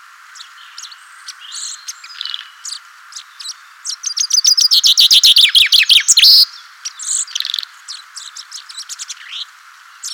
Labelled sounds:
Common Chaffinch (Fringilla coelebs)